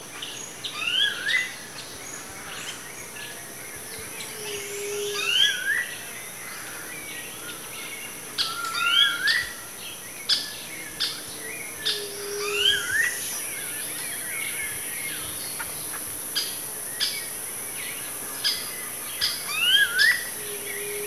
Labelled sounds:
Clay-colored Thrush (Turdus grayi)
- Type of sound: call
- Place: Rancho Cielito, Tamaulipas 100 -, Mexico
- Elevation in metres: 1000
- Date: 2000-06-03 16:00